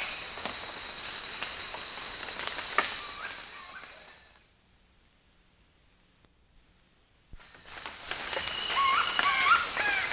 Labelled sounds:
Scaly-breasted Woodpecker (Celeus grammicus)
- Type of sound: song